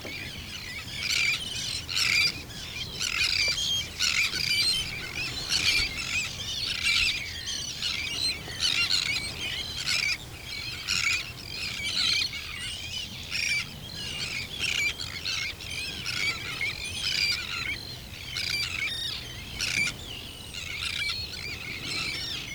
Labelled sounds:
Sandwich Tern (Thalasseus sandvicensis)
- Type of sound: call